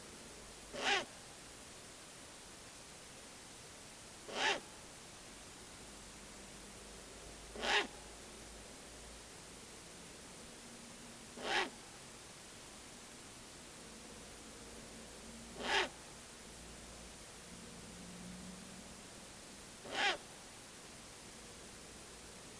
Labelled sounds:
Ural Owl (Strix uralensis)